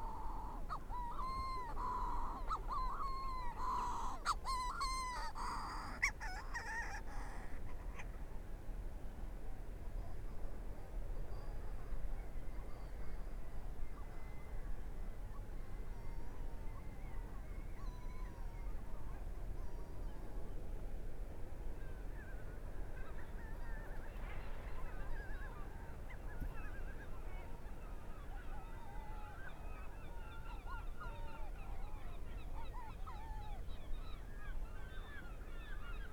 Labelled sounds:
Manx Shearwater (Puffinus puffinus)